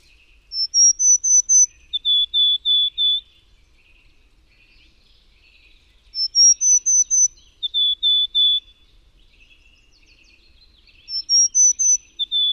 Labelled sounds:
Willow Tit (Poecile montanus)
- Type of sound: song